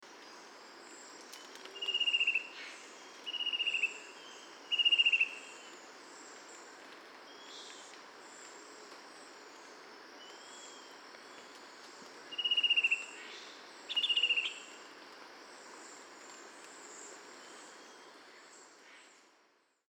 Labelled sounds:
Chestnut-breasted Cuckoo (Cacomantis castaneiventris)
- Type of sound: song
- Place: Arfak Mountains, Vogelkop, Papua, Indonesia
- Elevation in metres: 1400
- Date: 2014-12-23 09:56